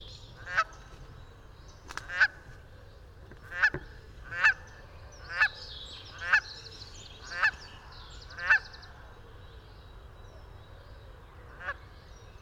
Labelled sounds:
Canada Goose (Branta canadensis)
- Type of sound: call
- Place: Petit-Mars, Loire-Atlantique, Pays de la Loire, France
- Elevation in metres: 10
- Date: 2022-04-30 07:00